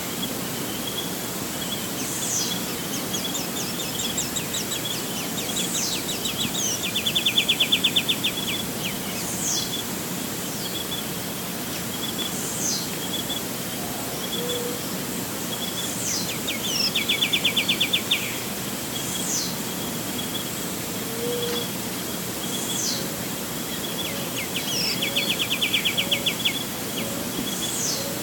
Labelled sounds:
White-winged Becard (Pachyramphus polychopterus)